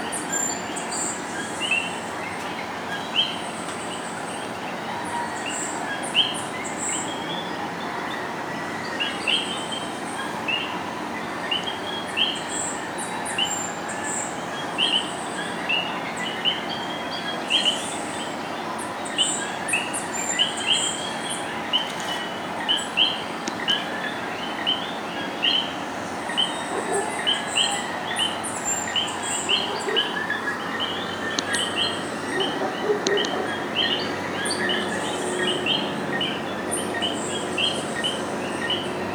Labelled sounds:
Puerto Rican Spindalis (Spindalis portoricensis)
- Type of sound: song